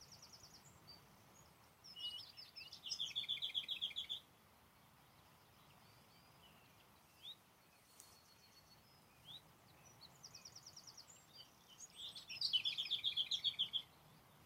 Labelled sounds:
Lesser Whitethroat (Curruca curruca)
- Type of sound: song